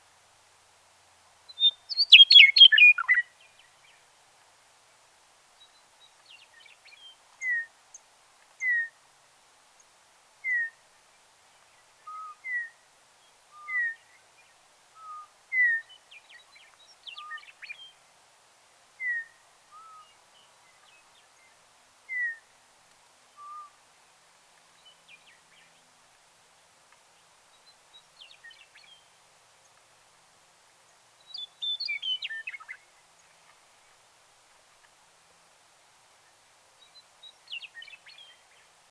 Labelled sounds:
Western Meadowlark (Sturnella neglecta)
- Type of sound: song